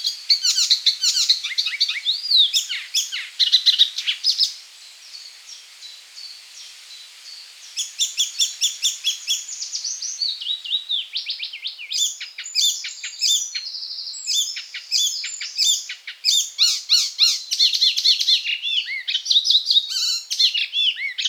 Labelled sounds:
Icterine Warbler (Hippolais icterina)